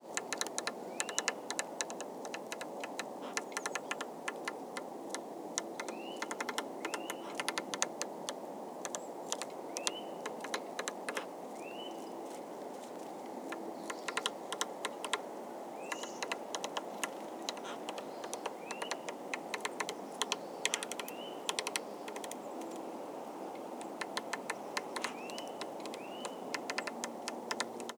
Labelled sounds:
Lesser Spotted Woodpecker (Dryobates minor)
- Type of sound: pecking
- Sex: male
- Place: Baggböle, Umeå, Västerbottens län, Sweden
- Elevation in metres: 10
- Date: 2018-02-26 08:30